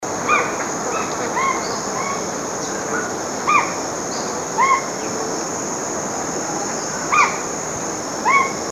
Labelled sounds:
Plain-crowned Spinetail (Synallaxis gujanensis)
- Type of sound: song
- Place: Explor Napo lodge (river island), Peru
- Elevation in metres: 120
- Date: 2004-08-14